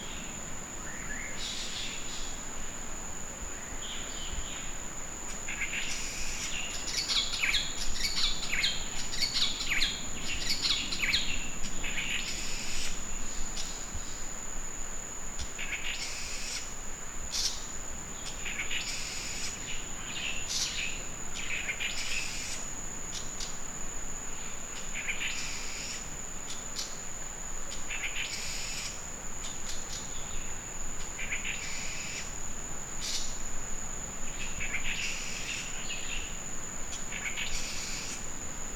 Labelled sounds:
Rarotonga Monarch (Pomarea dimidiata)
- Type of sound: call, song
- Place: Takitumu District, Rarotonga, Cook Islands, New Zealand
- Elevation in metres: 70
- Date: 2013-03-16 09:00
- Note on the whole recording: Easily observed within conservation area